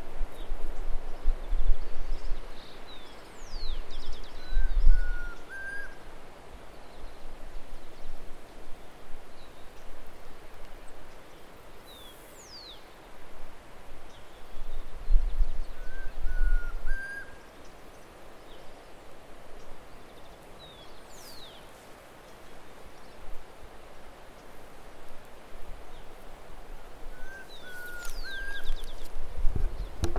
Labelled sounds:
Chestnut-crowned Antpitta (Grallaria ruficapilla)
- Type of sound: song